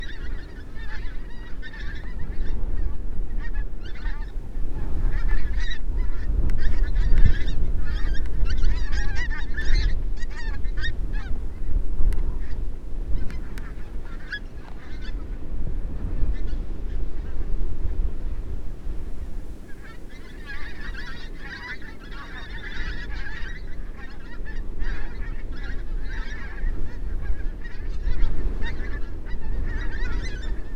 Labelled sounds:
Pink-footed Goose (Anser brachyrhynchus)
- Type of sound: flight call
- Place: Northumberland, England, United Kingdom
- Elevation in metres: 0
- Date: 2015-11-10 07:54
- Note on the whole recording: Pink-footed geese flight calls ... not filtered ... parabolic ... recorded in a gale ... lots of buffeting ... birds commuting from roosts on Lindsfarne to feeding grounds